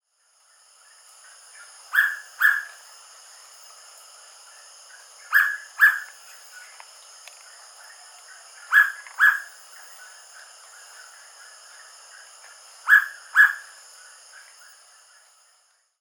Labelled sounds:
Hooded Pitta (Pitta sordida)
- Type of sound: call
- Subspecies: mulleri
- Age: adult
- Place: Rainforest Discovery Centre, Sabah, Malaysia
- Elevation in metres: 50
- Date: 2023-07-04 06:00